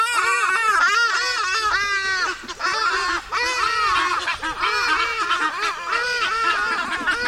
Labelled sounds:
Hadada Ibis (Bostrychia hagedash)
- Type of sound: call
- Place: Rift Valley Resort, Lake Naivasha, Kenya
- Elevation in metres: 2100
- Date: 2014-12-09 07:00